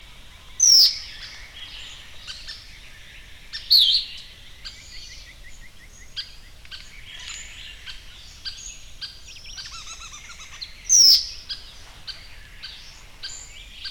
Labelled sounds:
Greenish Elaenia (Myiopagis viridicata)
- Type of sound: call, song
- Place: Dry forest W of El Palmar, Bolivar, Venezuela
- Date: 2003-08-05 06:15
- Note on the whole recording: ID certainty 100%. (Archiv. tape 176 side A track 7 seq. A)